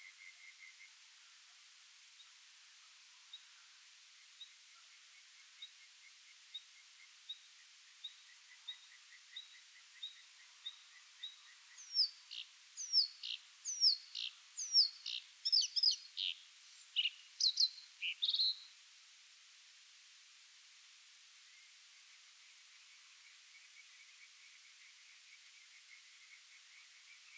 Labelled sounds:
Bluethroat (Luscinia svecica)
- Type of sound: song
- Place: Gießen (near Hungen), Gießen, Hessen, Germany
- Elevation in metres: 130
- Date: 2019-04-06 23:00